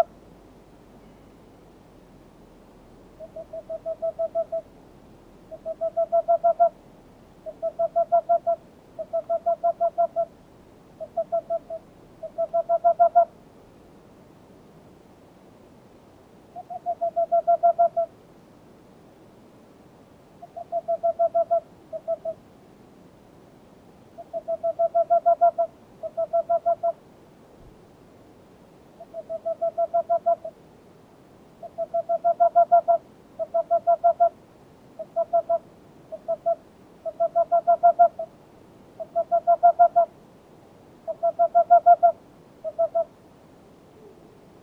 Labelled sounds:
Boreal Owl (Aegolius funereus)
- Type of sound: song